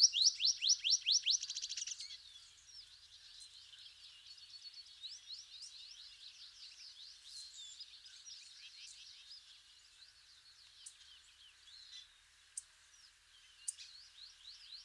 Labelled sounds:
Cinnamon-rumped Seedeater (Sporophila torqueola)